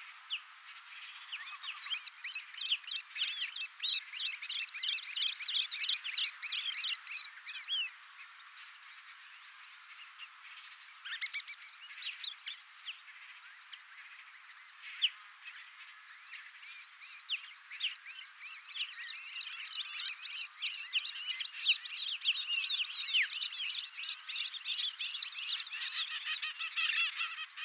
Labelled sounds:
Biscutate Swift (Streptoprocne biscutata)